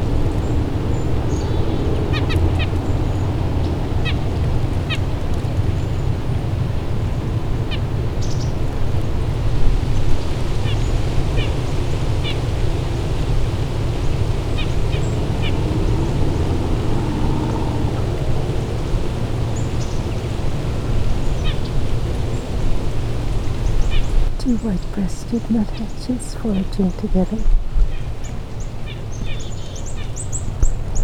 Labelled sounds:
White-breasted Nuthatch (Sitta carolinensis)
- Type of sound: call